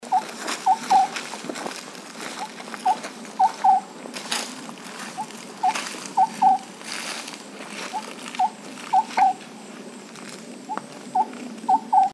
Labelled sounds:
Oriental Scops Owl (Otus sunia)
- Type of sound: song
- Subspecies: distans
- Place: Tmat Boey, Preah Vihear Province, Cambodia
- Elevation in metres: 70
- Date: 2013-03-08 05:00